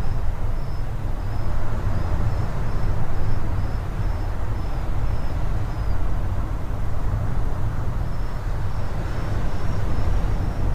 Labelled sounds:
White-rumped Swift (Apus caffer)